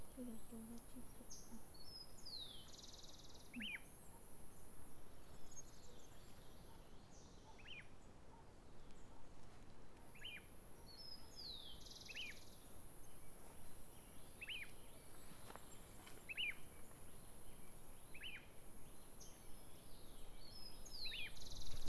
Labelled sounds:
Grey-breasted Wood Wren (Henicorhina leucophrys)
- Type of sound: call
- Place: Reserva San Rafael, Vereda La Aguadita, Fusafasugá, Cundinamarca, Colombia
- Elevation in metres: 2000
- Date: 2015-05-09 13:47
- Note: Distance: 7 m to mic. ID accurancy: 90%. Habitat: Secondary montane forest border. Code: 150509_2404. TASCAM DR 100 MKII with internal mic